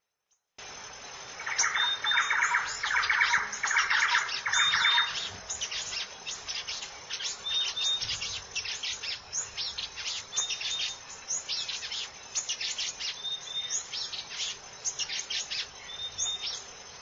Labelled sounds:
Thrush-like Wren (Campylorhynchus turdinus)
- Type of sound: call, imitation, song
- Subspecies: unicolor
- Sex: female, male
- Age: adult
- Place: Hotel Flora y Fauna, Buena Vista, Ichilo, Departamento de Santa Cruz, Bolivia
- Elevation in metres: 380
- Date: 1998-10-10 07:30
- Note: Song of a Thrush-like Wren, its rythm apparently copied by a male Euphonia chlorotica. Also calls of a female Euphonia chlorotica. Open woodland and shrubs